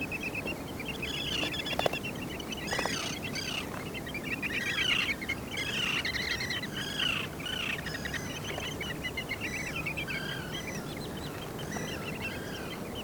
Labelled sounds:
Common Tern (Sterna hirundo)
- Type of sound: call